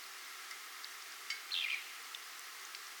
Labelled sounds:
Eurasian Skylark (Alauda arvensis)
- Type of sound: nocturnal flight call
- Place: Bremerhaven, Bremen, Germany
- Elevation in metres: 10
- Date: 2023-03-12 03:30